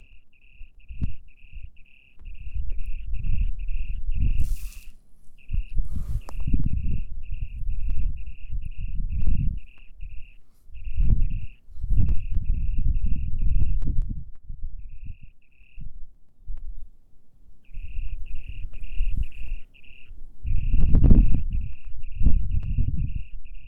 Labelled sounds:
Spoon-billed Sandpiper (Calidris pygmaea)
- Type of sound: song
- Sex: male
- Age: adult
- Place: Chukotka, Meinopilgino, Russian Federation
- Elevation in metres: 30
- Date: 2022-06-05 10:30
- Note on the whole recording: The male singing in the air above the nesting area